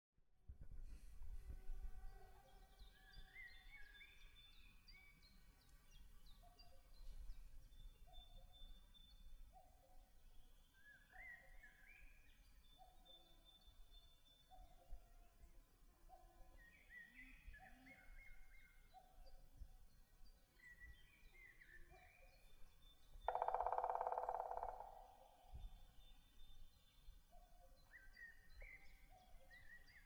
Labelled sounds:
Black Woodpecker (Dryocopus martius)
- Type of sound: drumming
- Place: Gmina Wola Uhruska, Włodawa County, Lublin Voivodeship, Poland
- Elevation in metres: 160
- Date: 2018-05-26 18:00
- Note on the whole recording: Landscape formed by small swamps, ponds and coniferous forests